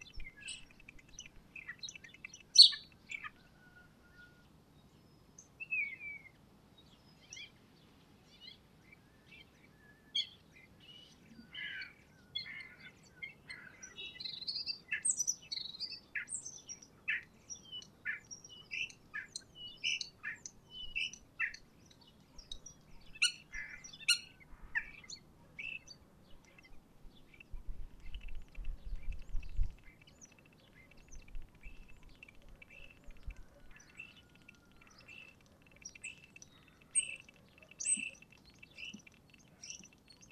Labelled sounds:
Common Starling (Sturnus vulgaris)
- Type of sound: song